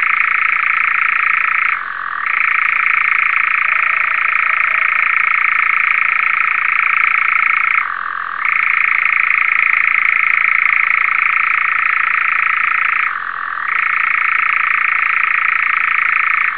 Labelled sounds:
European Nightjar (Caprimulgus europaeus)
- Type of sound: song